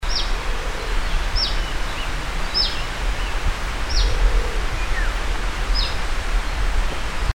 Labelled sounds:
Cockerell's Fantail (Rhipidura cockerelli)
- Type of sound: call
- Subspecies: lavellae
- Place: Ranongga, Western Province, Solomon Islands
- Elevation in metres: 150
- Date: 2006-12-15 16:31
- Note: Not seen. Tape ref. Edirol 15_1631